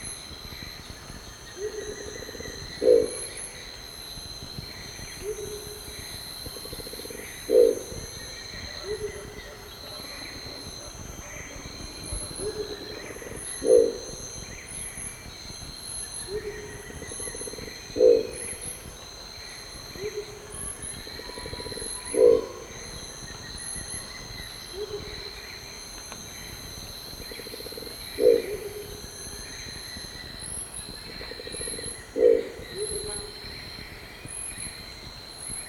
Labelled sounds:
Crested Owl (Lophostrix cristata)
- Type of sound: song